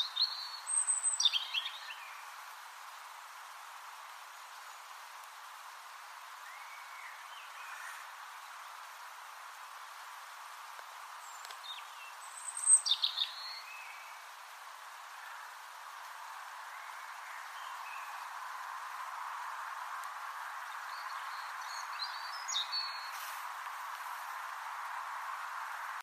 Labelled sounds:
European Robin (Erithacus rubecula)
- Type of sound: song